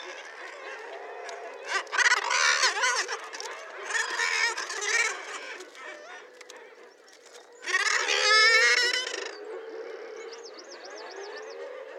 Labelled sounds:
Common Murre (Uria aalge)
- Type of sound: call
- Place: Wicklow, County Wicklow, Ireland
- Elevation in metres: 0
- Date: 2022-05-03 5:30